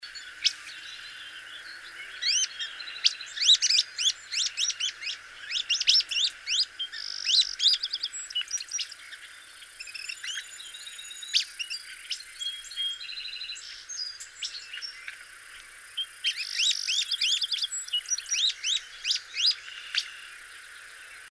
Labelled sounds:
Willow Flycatcher (Empidonax traillii)
- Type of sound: alarm call
- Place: Upper Hanover (near Pennsburg), Montgomery, Pennsylvania, United States
- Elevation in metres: 90
- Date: 2013-06-30 09:00